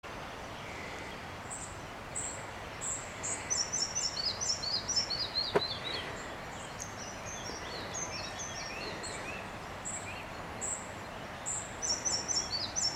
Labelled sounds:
Red-breasted Flycatcher (Ficedula parva)
- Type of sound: call, song
- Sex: male
- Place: Sym, Astara, Azerbaijan
- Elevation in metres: 500
- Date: 2019-04-17 09:30